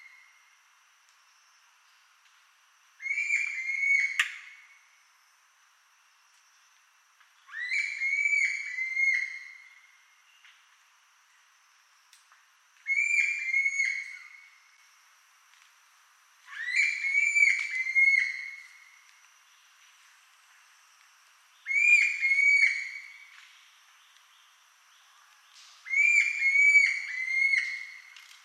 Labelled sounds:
Brown-winged Kingfisher (Pelargopsis amauroptera)
- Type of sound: song